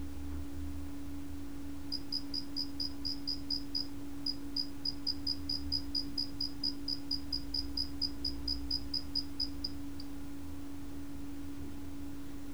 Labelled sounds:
Northern natula (Natula longipennis)
- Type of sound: calling song
- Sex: male
- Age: adult
- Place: Chiang Mai, Amphoe Hangdong, Khumphaya, Thailand
- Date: 1998-12-12
- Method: studio recording
- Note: Filename: 0868anax.wav; light: light; tape no.: SO5/97; gesungen bei 4.35-43, 7.08-12, 17.19-26; (H. lycoides bei 10.30-41).; afternoon